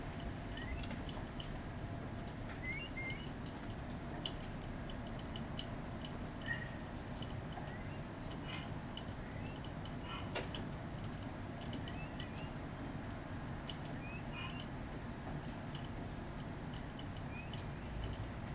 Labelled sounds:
Eurasian Curlew (Numenius arquata)
- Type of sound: Nocturnal flight call, flight call
- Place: Châlons-en-Champagne, Marne, Grand Est, France
- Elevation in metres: 90
- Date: 2019-04-02 23:30